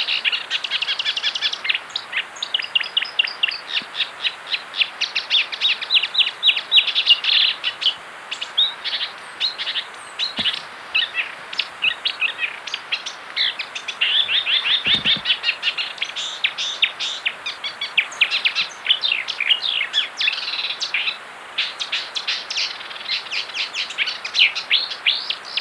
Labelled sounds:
Marsh Warbler (Acrocephalus palustris)
- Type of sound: song